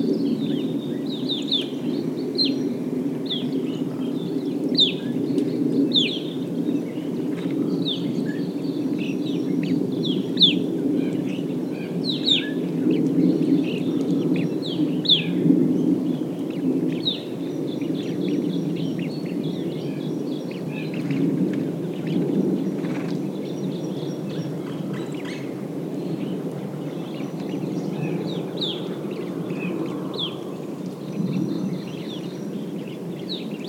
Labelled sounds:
Evening Grosbeak (Hesperiphona vespertina)